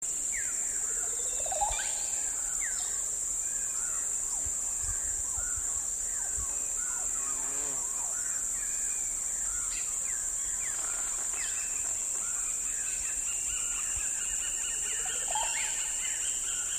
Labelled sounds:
Baudo Oropendola (Psarocolius cassini)
- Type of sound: song
- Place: El Valle-Utría National Park Trail, Colombia
- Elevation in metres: 30
- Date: 2014-01-26 08:00